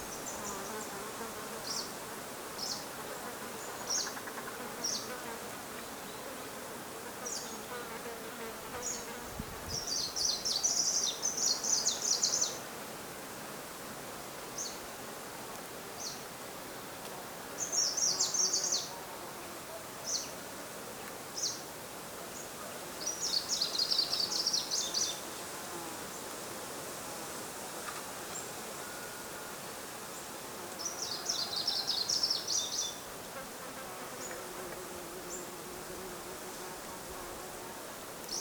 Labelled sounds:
Greenish Warbler (Phylloscopus trochiloides)